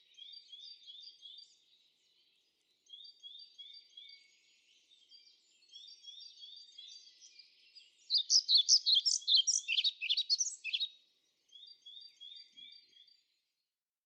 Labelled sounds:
European Pied Flycatcher (Ficedula hypoleuca)
- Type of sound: song